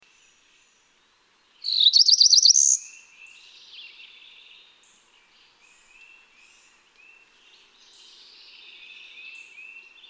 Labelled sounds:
Cerulean Warbler (Setophaga cerulea)
- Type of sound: song
- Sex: male
- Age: adult
- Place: Lowell Park, Dixon, Lee County, Illinois, United States
- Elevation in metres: 240
- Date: 2020-06-19 07:10
- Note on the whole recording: Foraging in leaf clusters approximately 80 - 100ft (24 - 30m) above ground